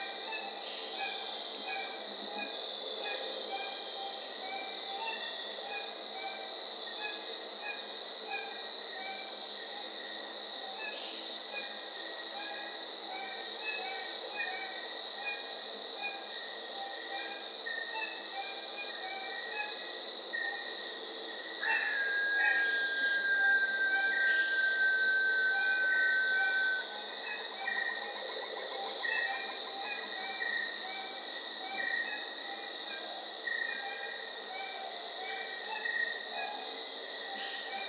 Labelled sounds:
White-winged Potoo (Nyctibius leucopterus)
- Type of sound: song